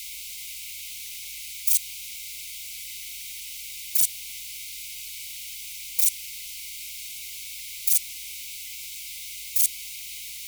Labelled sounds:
Maquis Bush-cricket (Rhacocleis silvestrii)
- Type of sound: calling song